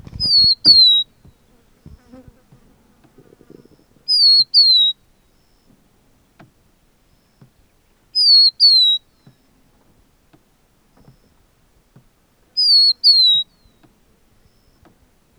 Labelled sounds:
Rufous-naped Lark (Mirafra africana)
- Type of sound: call